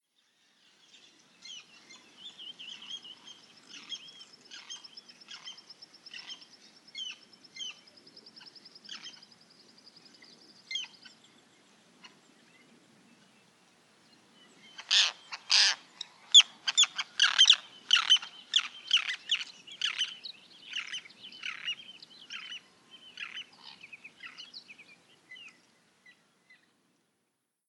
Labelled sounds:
Roseate Tern (Sterna dougallii)
- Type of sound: flight call
- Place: Tacumshane, Wexford, County Wexford, Ireland
- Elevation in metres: 0
- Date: 2022-06-07 07:30